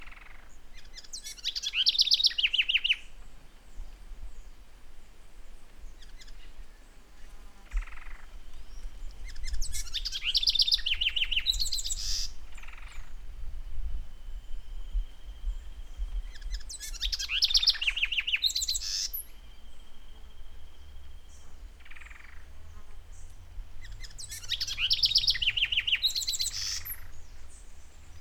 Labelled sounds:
House Wren (Troglodytes aedon)
- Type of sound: song
- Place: RNA Arrierito Antioqueño, Anorí, Antioquia, Colombia
- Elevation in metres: 1650
- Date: 2011-01-28 13:05
- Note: recorded on lodge grounds